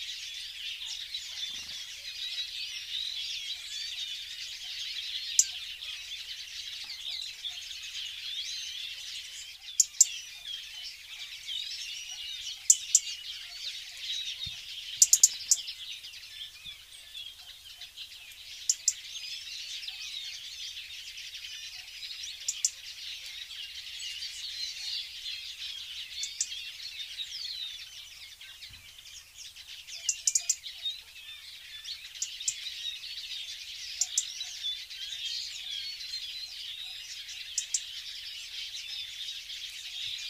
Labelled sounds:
Common Linnet (Linaria cannabina)